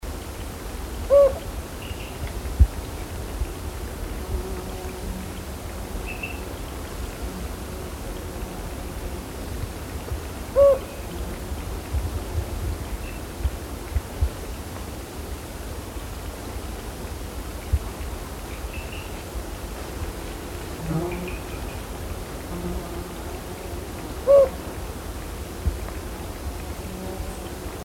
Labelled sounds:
Jocotoco Antpitta (Grallaria ridgelyi)
- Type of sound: call
- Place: Zamora-Chinchipe: Reserva Tapichalaca, Ecuador
- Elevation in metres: 2580
- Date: 2006-09-21 11:50